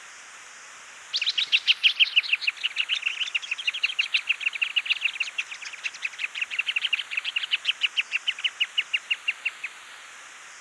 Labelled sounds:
Band-tailed Hornero (Furnarius figulus)
- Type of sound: duet
- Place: Rio dos Frades, Trancoso, Bahia, Brazil
- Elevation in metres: 5
- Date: 1997-09-19 10:05
- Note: DCB 180-9